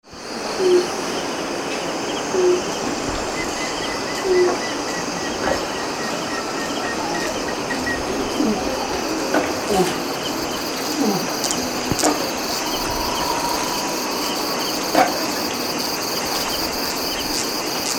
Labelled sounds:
Malayan Night Heron (Gorsachius melanolophus)
- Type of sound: song
- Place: Samdrup Jongkhar, Bhutan
- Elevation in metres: 300
- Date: 2012-05-03
- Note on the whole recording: First record for the country I think